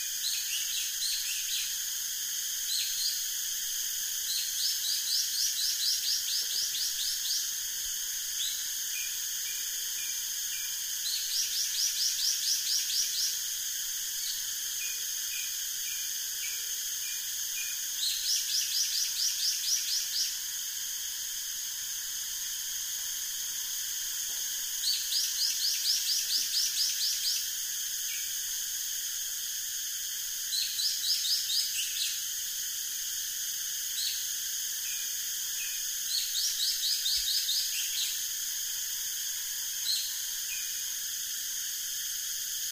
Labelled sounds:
Brown-eared Bulbul (Hypsipetes amaurotis)
- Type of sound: call